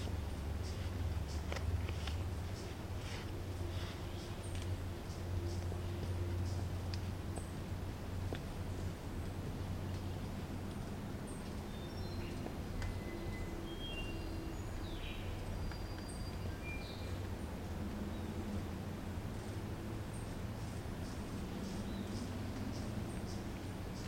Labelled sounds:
Green-breasted Mountaingem (Lampornis sybillae)
- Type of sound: song